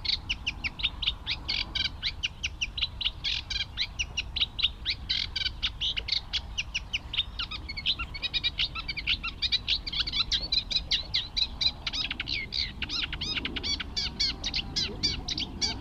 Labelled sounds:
Eurasian Reed Warbler (Acrocephalus scirpaceus)
- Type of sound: song